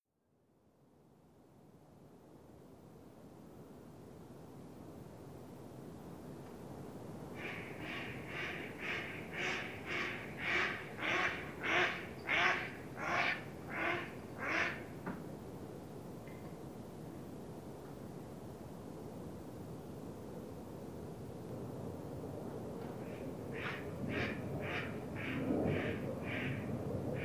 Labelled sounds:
Mallard (Anas platyrhynchos)
- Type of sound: flight call, wingbeats
- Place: Arnhem, Arnhem, Gelderland, Netherlands
- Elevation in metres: 10
- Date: 2017-02-28 03:47